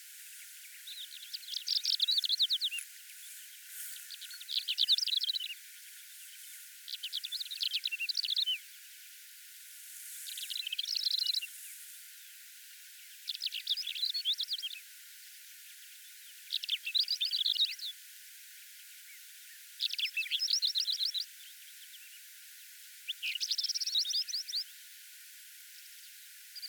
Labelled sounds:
Greater Short-toed Lark (Calandrella brachydactyla)
- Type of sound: song